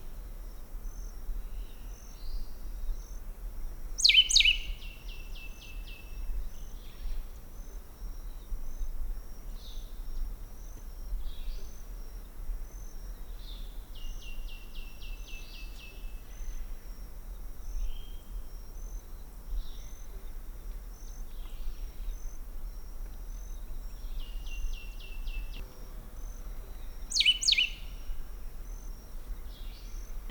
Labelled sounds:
Rusty Sparrow (Aimophila rufescens)
- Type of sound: song